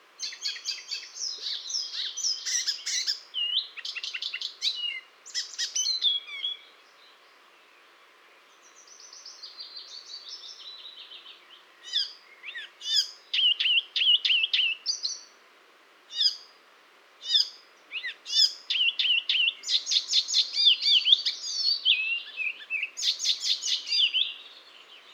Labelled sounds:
Icterine Warbler (Hippolais icterina)
- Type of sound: song